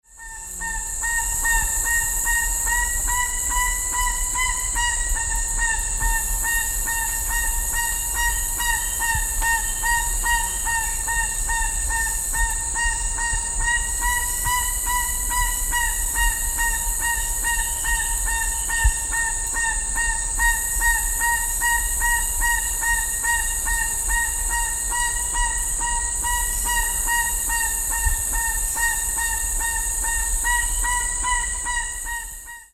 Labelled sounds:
Crested Guan (Penelope purpurascens)
- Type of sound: alarm call
- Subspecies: aequatorialis
- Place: Esmeraldas: Playa de Oro, village and vicinity, Río Santiago, Ecuador
- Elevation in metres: 150
- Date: 1999-07-25